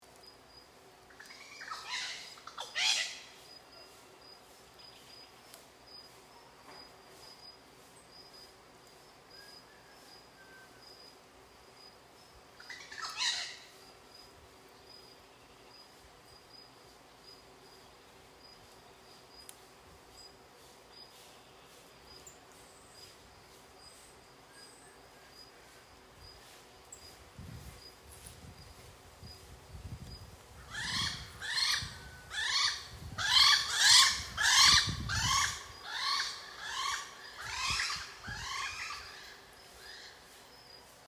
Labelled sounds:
White-necked Crow (Corvus leucognaphalus)
- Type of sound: call
- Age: adult
- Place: Paraiso Caño Hondo, Hato Mayor, Dominican Republic
- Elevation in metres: 20
- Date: 2024-02-02 10:00
- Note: About 10m away in forested hotel grounds